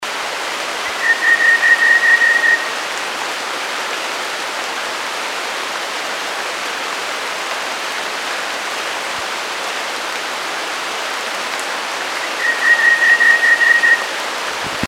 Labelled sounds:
White-rumped Robin (Peneothello bimaculata)
- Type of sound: song
- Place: Ok Ma road, Tabubil, Western Province, Papua New Guinea
- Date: 2008-09-14